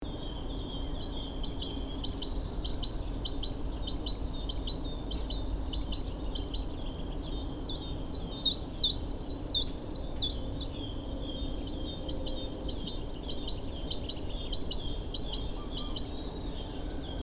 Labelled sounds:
Great Tit (Parus major)
- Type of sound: song
- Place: Freyming-Merlebach, Moselle, Alsace-Champagne-Ardenne-Lorraine, France
- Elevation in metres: 240
- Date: 2016-04-14 09:00